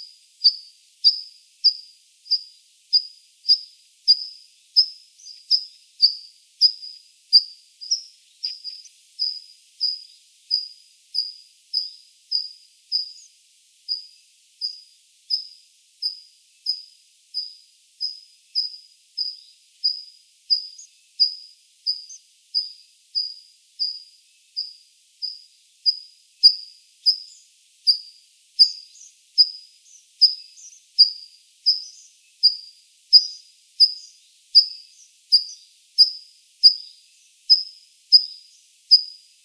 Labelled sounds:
Tree Pipit (Anthus trivialis)
- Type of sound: alarm call